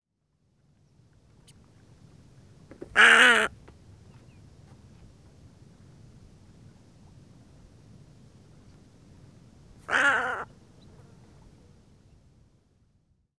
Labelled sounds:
Little Egret (Egretta garzetta)
- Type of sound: call, flight call
- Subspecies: garzetta
- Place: Jiuduansha Wetland National Nature Reserve, Shanghai, China
- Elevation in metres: 0
- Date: 2023-09-08 14:44